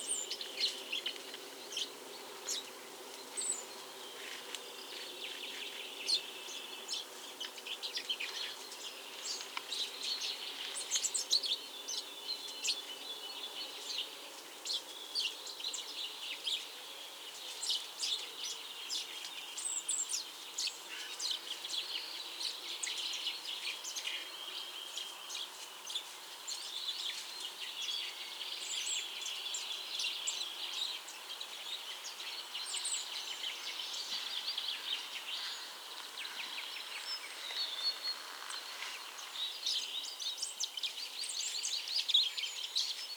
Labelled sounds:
European Robin (Erithacus rubecula)
- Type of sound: subsong